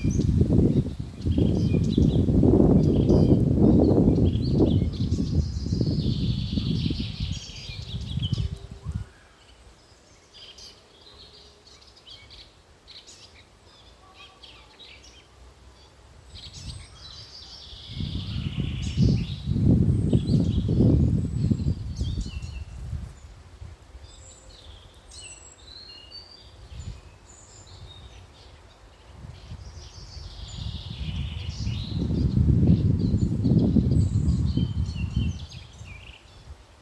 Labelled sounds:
Eurasian Blackcap (Sylvia atricapilla)